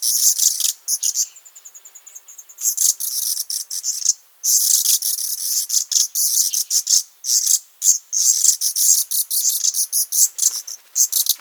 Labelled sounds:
Black Redstart (Phoenicurus ochruros)